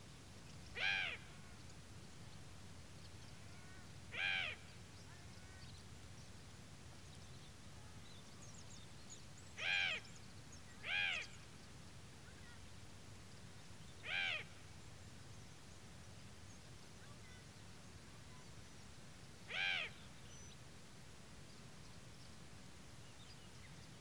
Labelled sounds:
Northern Raven (Corvus corax)
- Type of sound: call